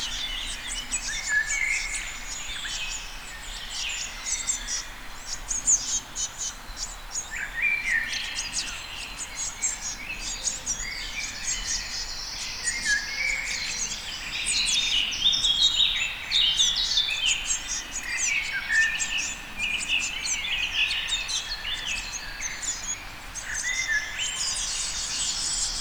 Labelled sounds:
Eurasian Blue Tit (Cyanistes caeruleus)
- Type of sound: begging call
- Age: juvenile
- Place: Northaw, Herts, United Kingdom
- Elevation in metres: 120
- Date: 2023-06-05 07:15